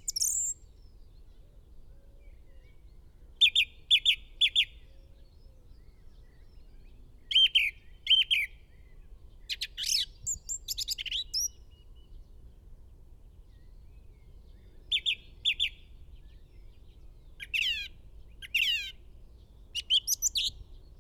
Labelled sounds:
Song Thrush (Turdus philomelos)
- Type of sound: song